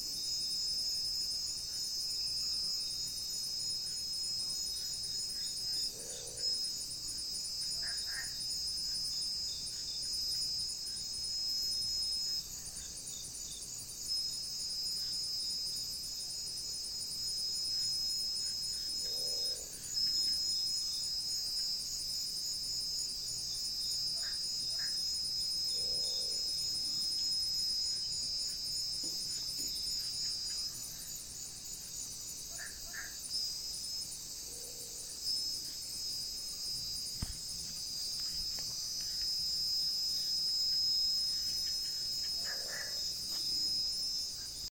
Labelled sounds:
Great Potoo (Nyctibius grandis)
- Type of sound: song